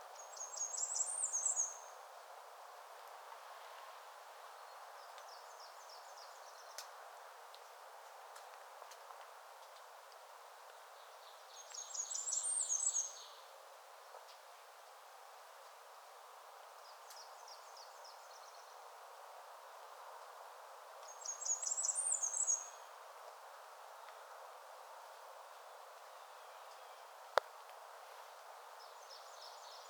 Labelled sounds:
Blackburnian Warbler (Setophaga fusca)
- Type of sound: song